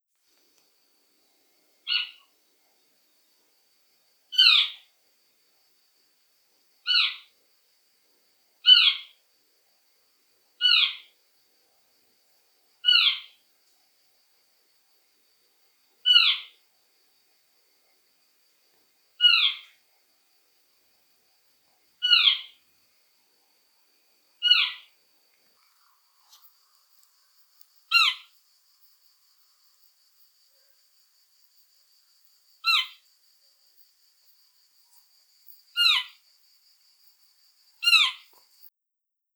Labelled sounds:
Eurasian Scops Owl (Otus scops)
- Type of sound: alarm call
- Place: Arrondissement d'Aix-en-Provence (near Le Puy-Sainte-Réparade), Bouches-du-Rhône, Provence-Alpes-Côte d'Azur, France
- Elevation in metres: 200
- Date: 2022-07-25 21:30